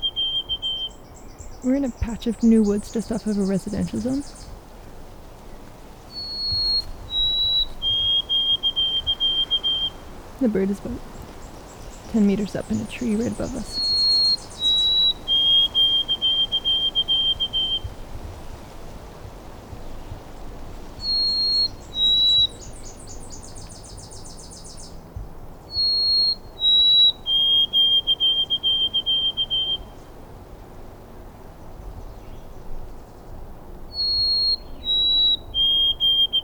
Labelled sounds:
White-throated Sparrow (Zonotrichia albicollis)
- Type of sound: song